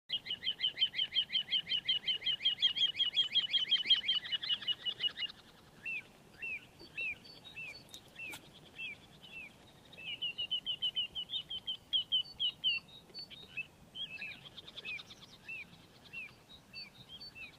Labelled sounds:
Little Ringed Plover (Charadrius dubius)
- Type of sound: call, flight call
- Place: Oder-Spree (near Spreenhagen), Brandenburg, Germany
- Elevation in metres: 40
- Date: 2016-04-24 07:08